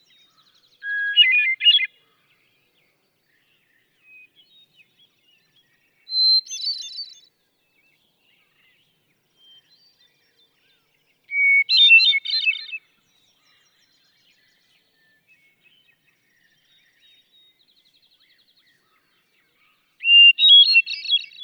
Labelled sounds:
Hermit Thrush (Catharus guttatus)
- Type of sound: song